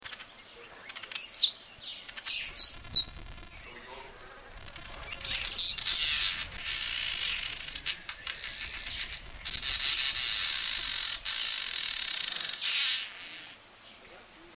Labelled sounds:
Southern Masked Weaver (Ploceus velatus)
- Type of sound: song
- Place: Erongo, Namibia
- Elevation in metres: 1200
- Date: 2009-11-14 08:14